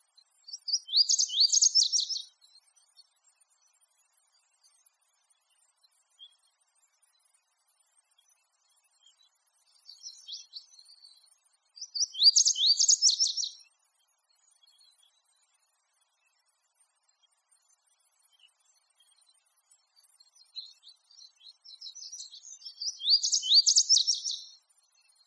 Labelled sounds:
Lazuli Bunting (Passerina amoena)
- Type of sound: song
- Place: Rd 53, Guinda, Yolo County, CA, United States
- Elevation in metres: 500
- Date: 2020-05-02 10:30